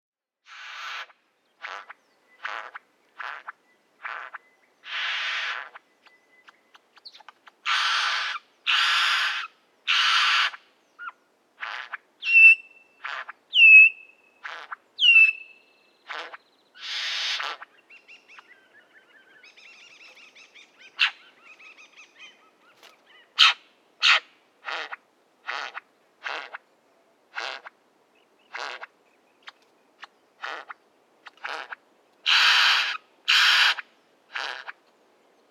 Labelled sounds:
Spotted Bowerbird (Chlamydera maculata)
- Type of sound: call, song
- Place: Bowra Station, near Cunnamulla, Queensland, Australia
- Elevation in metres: 200
- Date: 2015-10-15 08:30
- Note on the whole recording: Two birds at bower with high-pitched whistles, buzzing and some softer calls